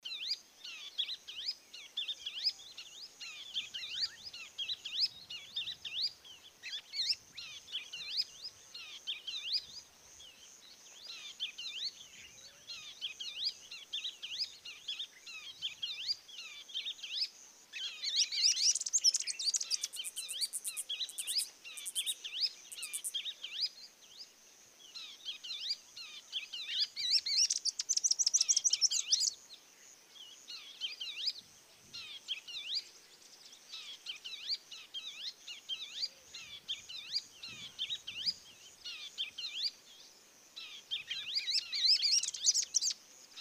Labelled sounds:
Copper Sunbird (Cinnyris cupreus)
- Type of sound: call, song
- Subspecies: cupreus
- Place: Katara Lodge, Kichwamba Escarpment, South of Queen Elizabeth NP, Ankole District, Uganda
- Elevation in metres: 1250
- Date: 2010-06-25 20:15
- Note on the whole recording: adult male, same bird as 64938+64939+64940xc; agressive call from second male